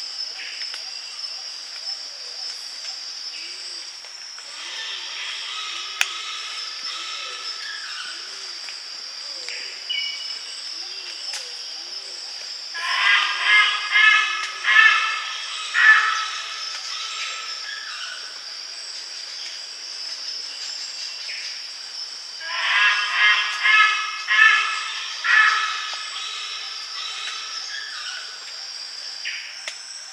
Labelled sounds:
Black-billed Brushturkey (Talegalla fuscirostris)
- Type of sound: call